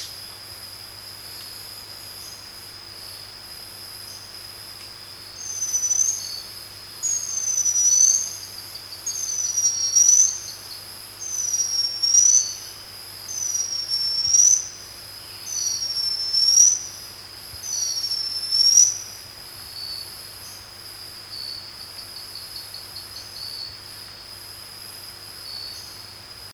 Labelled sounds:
Andean Laniisoma (Laniisoma buckleyi)